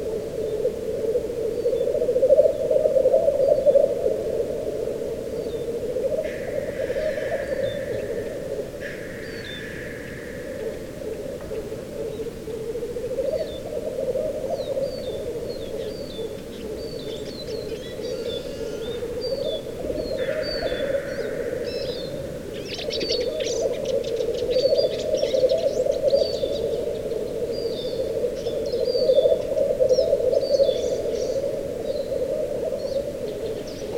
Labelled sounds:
Black Grouse (Lyrurus tetrix)
- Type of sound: song